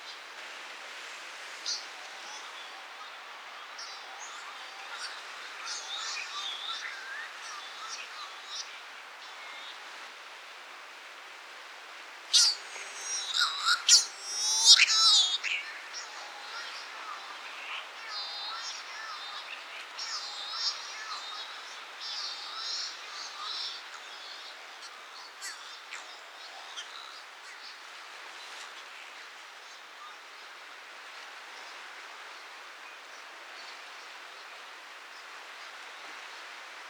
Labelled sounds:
Scopoli's Shearwater (Calonectris diomedea)